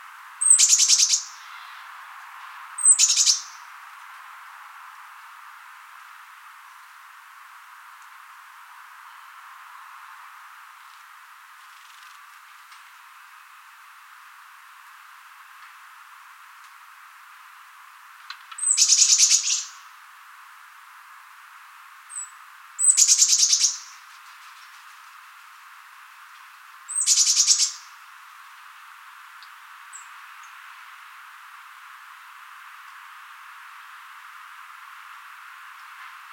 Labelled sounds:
Eurasian Blue Tit (Cyanistes caeruleus)
- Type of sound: call